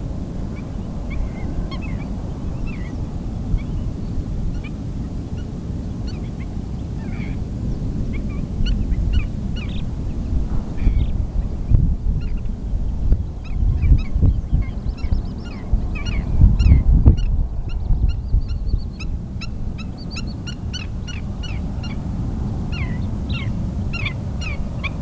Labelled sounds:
Black-winged Stilt (Himantopus himantopus)